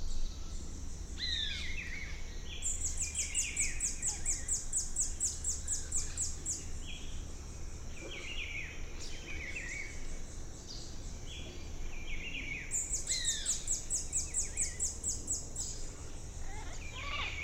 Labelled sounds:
Rufous-throated Sapphire (Hylocharis sapphirina)
- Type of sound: song
- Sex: male
- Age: adult
- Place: Area Protegida y Reserva Natural Aquicuana, Bolivia
- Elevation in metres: 140
- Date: 2021-09-01 07:26
- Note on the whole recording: ID due to its rufous-brown tail. It seems White-chinned has blue tail